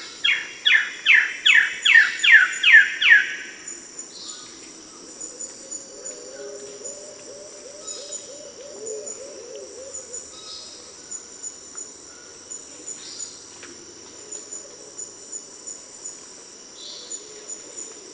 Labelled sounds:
Magnificent Bird-of-paradise (Diphyllodes magnificus)
- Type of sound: call